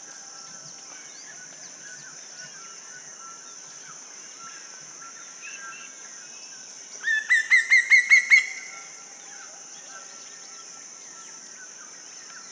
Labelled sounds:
Ringed Woodpecker (Celeus torquatus)
- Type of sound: song